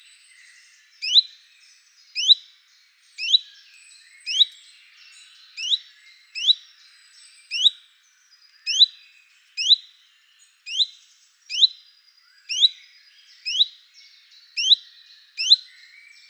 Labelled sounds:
Common Chiffchaff (Phylloscopus collybita)
- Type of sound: call
- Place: les Douets (near Feuguerolles-Bully), Calvados, Normandy, France
- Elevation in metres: 40
- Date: 2024-04-10 08:42